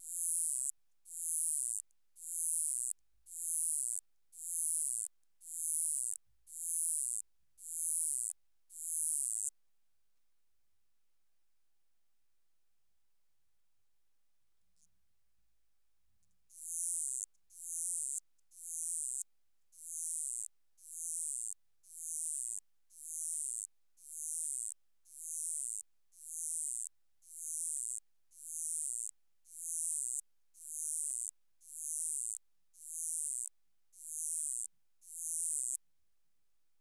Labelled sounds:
Rough Saddle Bush-cricket (Uromenus rugosicollis)
- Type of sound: calling song